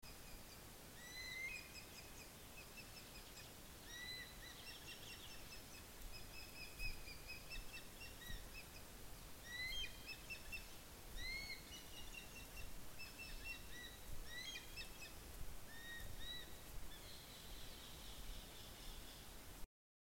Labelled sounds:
Changeable Hawk-Eagle (Nisaetus cirrhatus)
- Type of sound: call
- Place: Haridwar, Uttarakhand, India
- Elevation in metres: 440
- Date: 2013-02-06 09:00